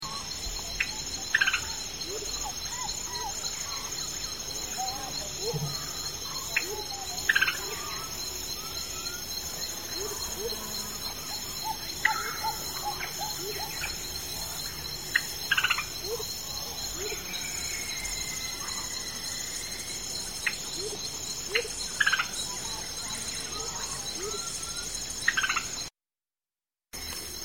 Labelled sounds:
Rusty-fronted Tody-Flycatcher (Poecilotriccus latirostris)
- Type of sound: call
- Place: Buena Vista, Santa Cruz, Bolivia
- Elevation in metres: 325
- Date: 1994-12-08 6:00
- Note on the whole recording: The second part after playback. Consists of two parts, the second was taped after playback of the first part